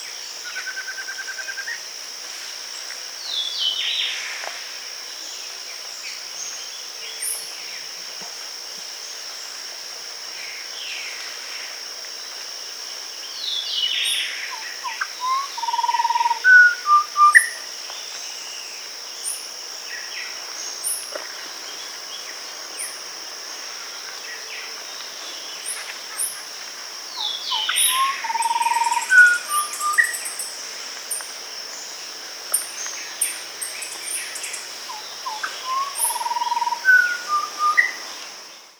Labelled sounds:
Rufous-and-white Wren (Thryophilus rufalbus)
- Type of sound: song